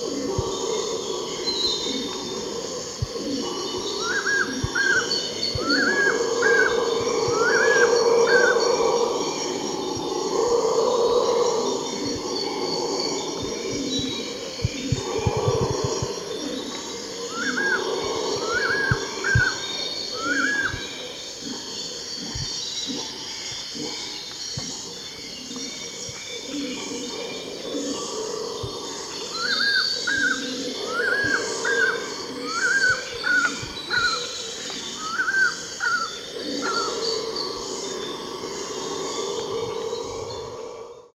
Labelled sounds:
Collared Puffbird (Bucco capensis)
- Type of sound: song